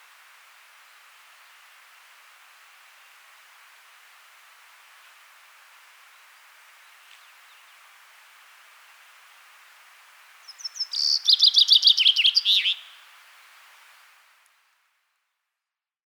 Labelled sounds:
Common Chaffinch (Fringilla coelebs)
- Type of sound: song